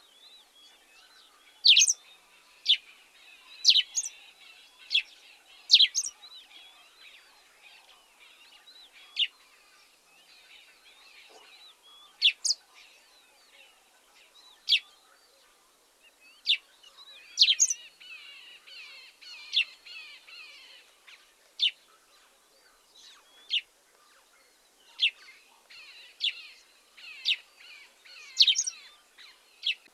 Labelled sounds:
Kenya Sparrow (Passer rufocinctus)
- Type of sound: call